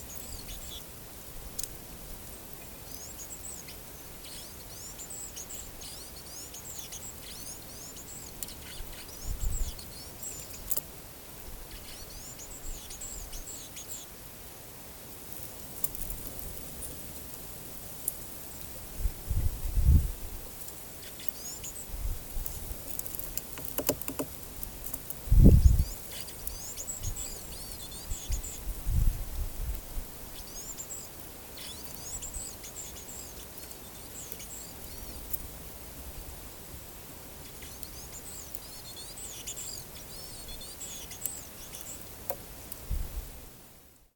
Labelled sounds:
Great Tit (Parus major)